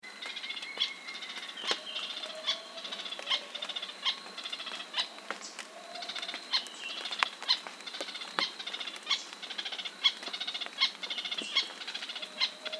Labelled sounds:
Rufous-capped Spinetail (Synallaxis ruficapilla)
- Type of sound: song
- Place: Reserva Biológica do Tinguá, Nova Iguaçu, RJ, Brazil
- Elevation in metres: 850
- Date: 2021-07-28 09:30